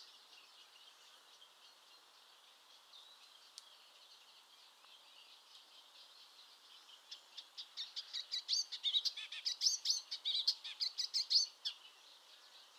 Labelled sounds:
Western Olivaceous Warbler (Iduna opaca)
- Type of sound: song